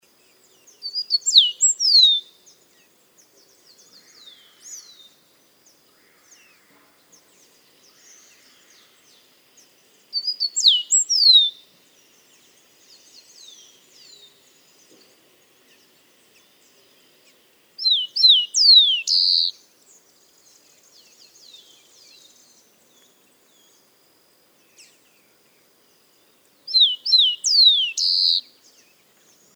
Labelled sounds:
Rufous-collared Sparrow (Zonotrichia capensis)
- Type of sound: song
- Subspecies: costaricensis
- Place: SFF Otun-Quimbaya, Pereira, Risaralda, C Andes, Colombia
- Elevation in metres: 1875
- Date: 2012-04-24 17:03